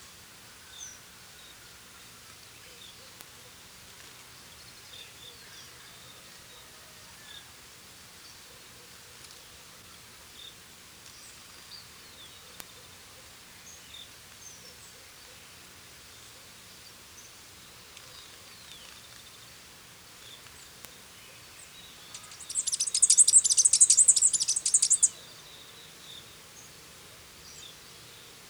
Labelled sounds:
Cinereous Conebill (Conirostrum cinereum)
- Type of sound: song